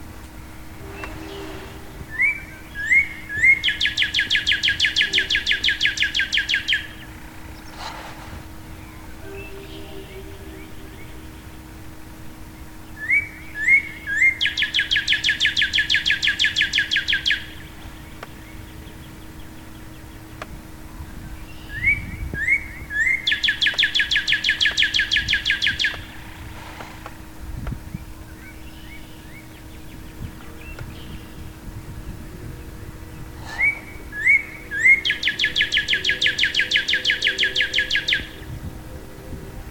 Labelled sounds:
Northern Cardinal (Cardinalis cardinalis)
- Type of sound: song
- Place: Michigan, Lake Erie Metropark, United States
- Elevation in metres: 175
- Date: 2007-03-06